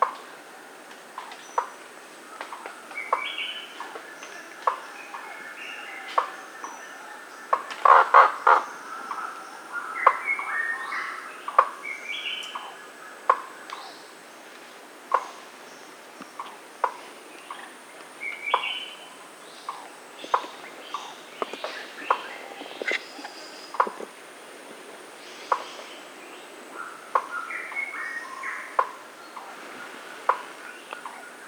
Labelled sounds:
Red-billed Malkoha (Zanclostomus javanicus)